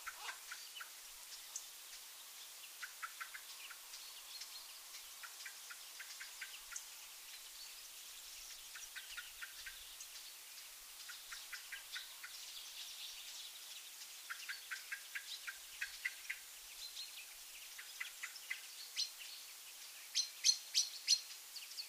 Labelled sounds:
Common Blackbird (Turdus merula)
- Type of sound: flight call